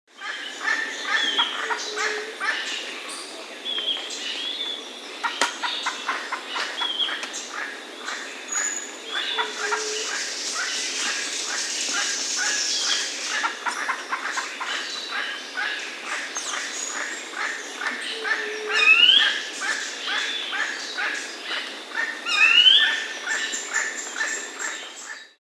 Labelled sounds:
Blue-throated Toucanet (Aulacorhynchus caeruleogularis)
- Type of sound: call
- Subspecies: caeruleogularis
- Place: Volcan Lakes, Chiriqui province, Panama
- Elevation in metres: 1100
- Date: 2005-07-14
- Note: also in background: leptotila sp